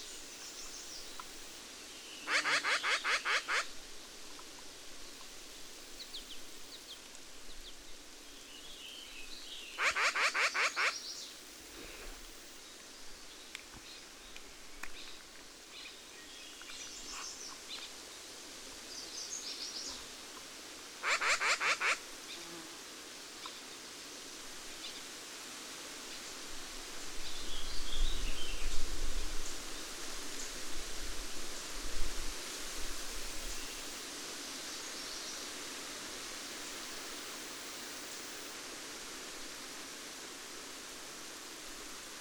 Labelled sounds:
Black-billed Magpie (Pica hudsonia)
- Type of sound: call